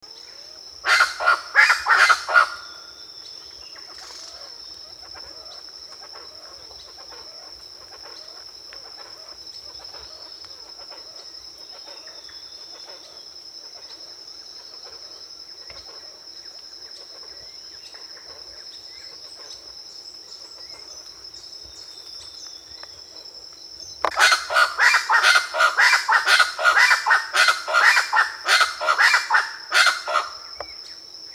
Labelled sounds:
Buff-browed Chachalaca (Ortalis superciliaris)
- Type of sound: song
- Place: Açailândia, Açailândia, Maranhão, Brazil
- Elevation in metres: 240
- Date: 2019-01-25 06:30